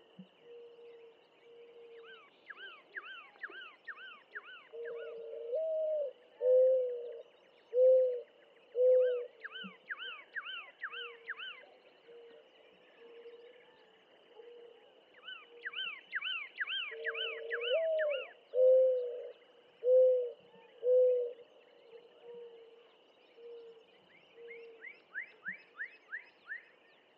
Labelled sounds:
Mourning Dove (Zenaida macroura)
- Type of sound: song